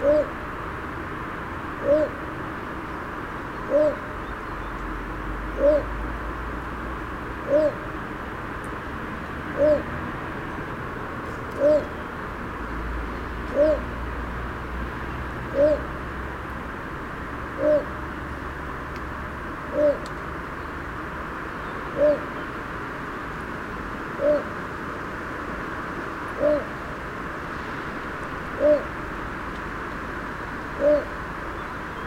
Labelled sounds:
Little Bittern (Ixobrychus minutus)
- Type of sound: song evening